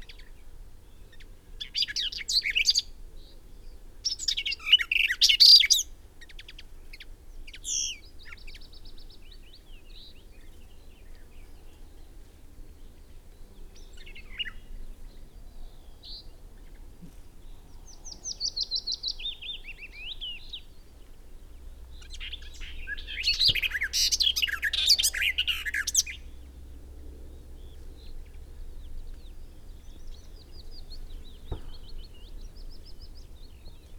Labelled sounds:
Garden Warbler (Sylvia borin)
- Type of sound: song